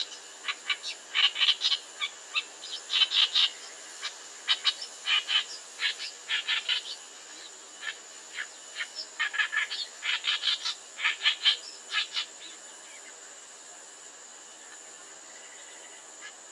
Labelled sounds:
Oriental Reed Warbler (Acrocephalus orientalis)
- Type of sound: subsong
- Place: Singapore Kranji Marshes, Singapore
- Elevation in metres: 0
- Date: 2024-02-25 10:00